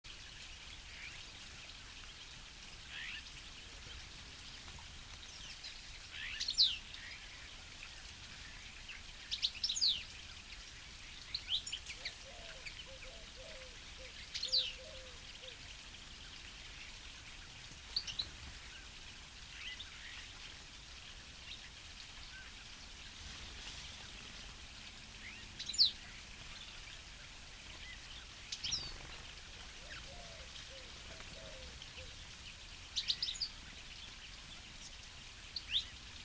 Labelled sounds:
European Goldfinch (Carduelis carduelis)
- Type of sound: call
- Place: arroyo algarbe, hinojos, huelva, andalucía, Spain
- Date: 2015-12-10